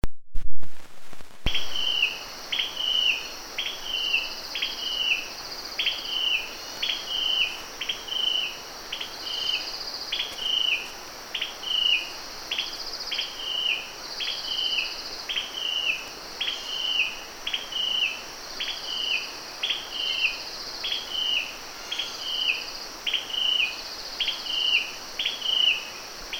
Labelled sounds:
Grey-backed Tailorbird (Orthotomus derbianus)
- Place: Real, Quezon, Calabarzon, Philippines
- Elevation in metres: 650
- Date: 2022-10-14 07:30